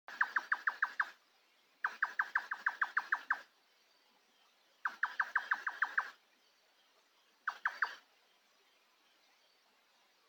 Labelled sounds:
Grey Nightjar (Caprimulgus jotaka)
- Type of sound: call
- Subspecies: jotaka
- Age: adult
- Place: Hainan, China
- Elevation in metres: 800
- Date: 2021-03-13 19:10